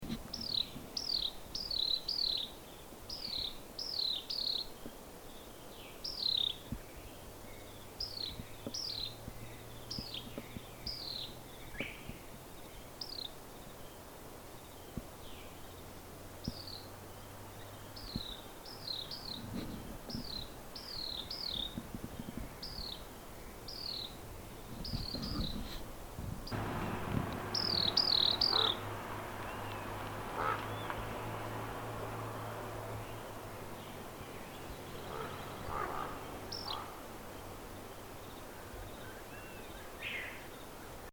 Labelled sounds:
House Wren (Troglodytes aedon)
- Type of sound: call
- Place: Sunny Flat Campground, Cave Creek Canyon, Chiricahua Mountains, Cochise County, Arizona, United States
- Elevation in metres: 1600
- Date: 2017-05-14 05:35
- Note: Bird was moving about in low mesquite thicket and flying over to nest cavity in Sycamore